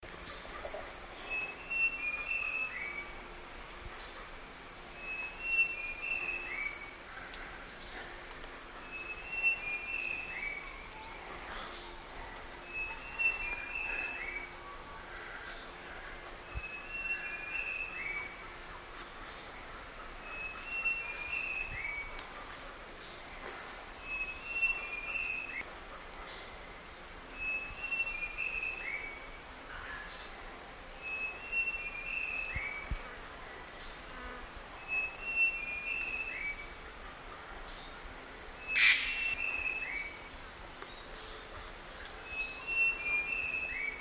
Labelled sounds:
Rusty Mouse-warbler (Origma murina)
- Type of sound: song
- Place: Waigeo Selatan, Kabupaten Raja Ampat, Papua Barat, Indonesia
- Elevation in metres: 110
- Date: 2017-10-12 07:00